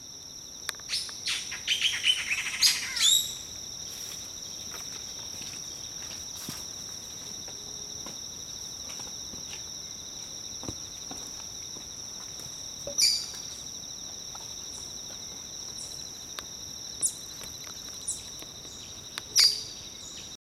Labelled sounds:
Black-headed Saltator (Saltator atriceps)
- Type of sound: call
- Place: Petoa, Santa Barbara, Honduras
- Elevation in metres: 240
- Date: 2012-08-24 07:30
- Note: Adult defending their babies